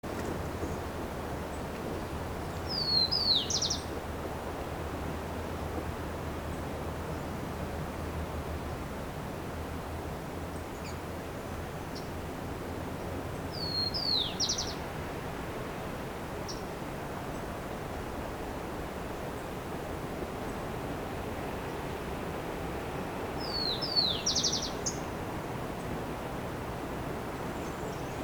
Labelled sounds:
Rufous-collared Sparrow (Zonotrichia capensis)
- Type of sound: song
- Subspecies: costaricensis
- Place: Poás Volcano National Park, Poás, Alajuela, Costa Rica
- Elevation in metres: 2500
- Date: 2017-01-25 08:00